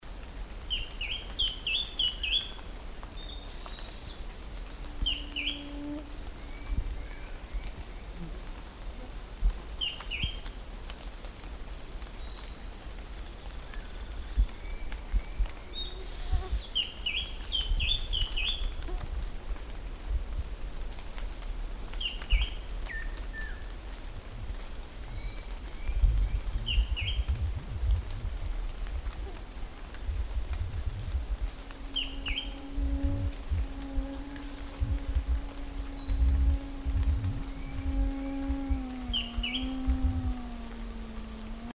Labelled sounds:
Ferruginous Antbird (Drymophila ferruginea)
- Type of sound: song
- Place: Parque Nacional Itatiaia (Hotel Simon), Rio de Janeiro, Brazil
- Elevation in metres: 1080
- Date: 2004-02-23